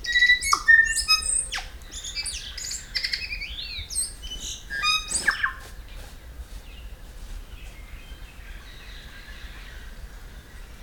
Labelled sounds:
Tui (Prosthemadera novaeseelandiae)
- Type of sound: song